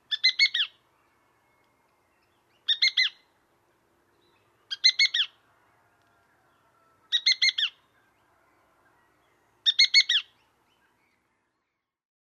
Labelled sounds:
White-whiskered Spinetail (Synallaxis candei)
- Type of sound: song